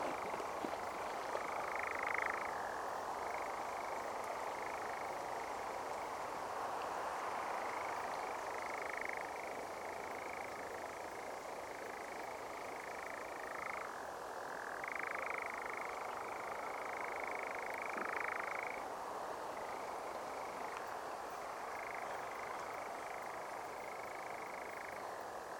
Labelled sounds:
European Nightjar (Caprimulgus europaeus)
- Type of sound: song
- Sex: male
- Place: Teyran, Hérault, Occitanie, France
- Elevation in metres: 80
- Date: 2022-05-23 22:00